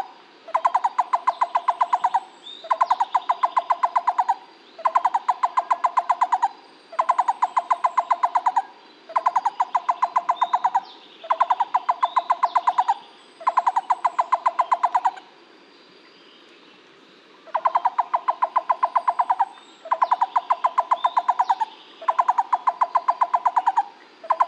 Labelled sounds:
Chinese Barbet (Psilopogon faber)
- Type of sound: song